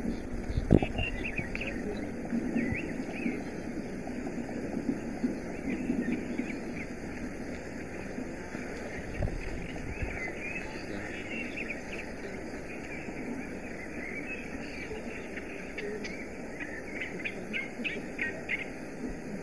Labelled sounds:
Olive-tree Warbler (Hippolais olivetorum)
- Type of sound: song